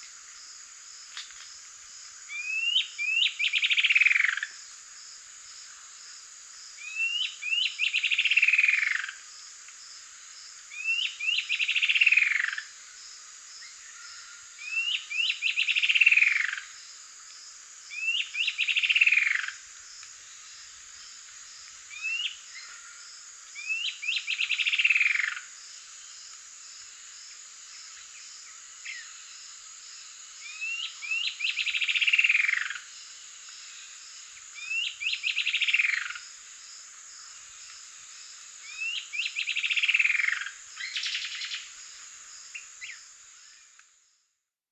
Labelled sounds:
Bluish-slate Antshrike (Thamnomanes schistogynus)
- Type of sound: song